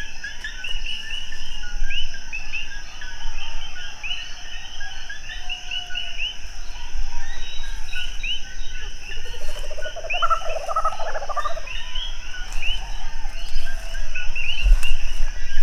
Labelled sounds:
Puerto Rican Owl (Gymnasio nudipes)
- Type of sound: song